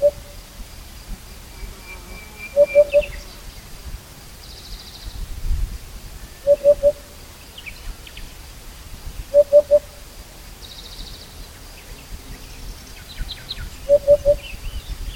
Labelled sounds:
Eurasian Hoopoe (Upupa epops)
- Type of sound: song